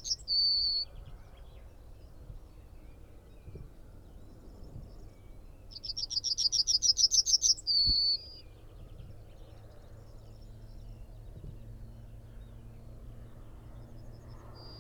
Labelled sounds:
Yellowhammer (Emberiza citrinella)
- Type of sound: song